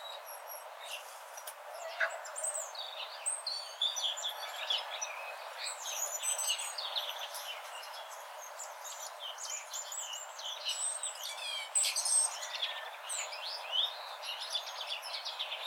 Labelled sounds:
Great Tit (Parus major)
- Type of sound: song